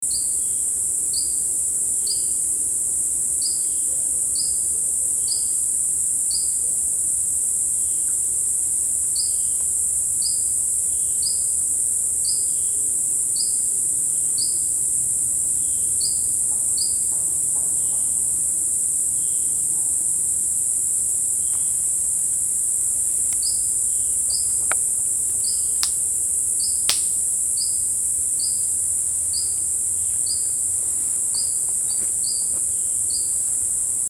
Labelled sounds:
Black-capped Pygmy Tyrant (Myiornis atricapillus)
- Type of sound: call
- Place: La Selva, Sarapiqui, Heredia, Costa Rica
- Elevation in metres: 70
- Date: 2019-07-19 07:00